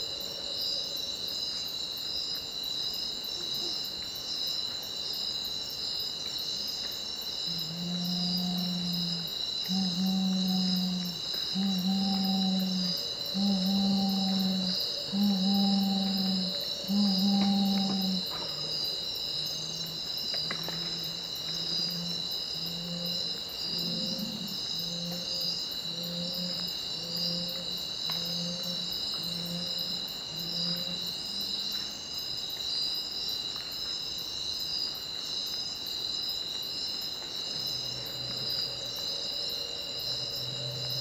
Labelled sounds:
Papuan Frogmouth (Podargus papuensis)